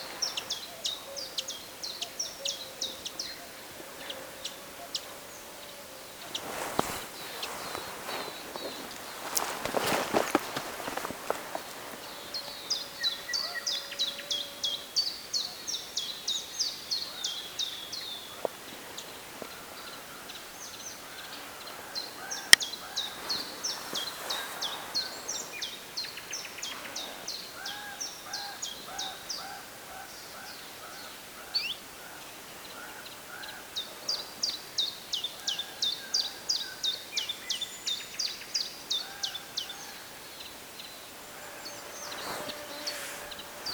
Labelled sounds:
Common Chiffchaff (Phylloscopus collybita)
- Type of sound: song